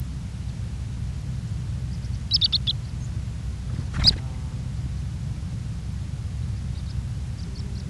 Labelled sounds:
Meadow Pipit (Anthus pratensis)
- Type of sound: flight call
- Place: Tory Island, County Donegal, County Donegal, Ireland
- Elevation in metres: 10
- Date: 2021-08-30 07:00